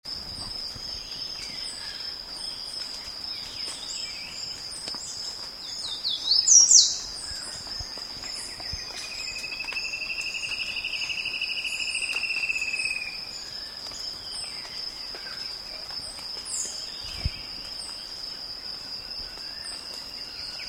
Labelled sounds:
Spot-backed Antshrike (Hypoedaleus guttatus)
- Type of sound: song
- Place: RPPN Serra Bonita, Camacan, Bahia., Brazil
- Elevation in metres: 850
- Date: 2014-01-12 11:30